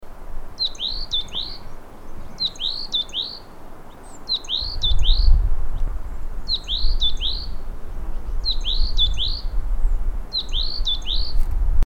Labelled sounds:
Rufous-vented Tit (Periparus rubidiventris)
- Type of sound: song
- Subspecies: beavani
- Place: Ganggongling Pass, Jiuzhaigou-Songpan highway, Sichuan, China
- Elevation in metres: 3600
- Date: 2012-05-26 08:00